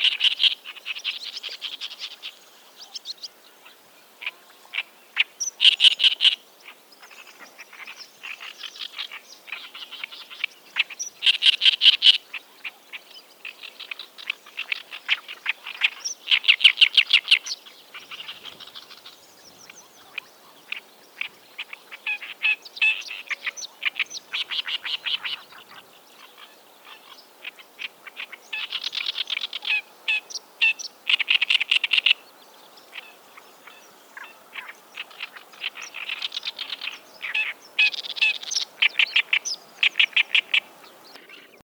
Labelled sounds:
Oriental Reed Warbler (Acrocephalus orientalis)
- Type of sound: song